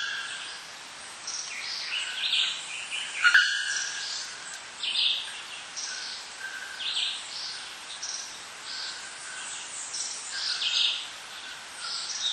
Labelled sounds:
Bare-throated Bellbird (Procnias nudicollis)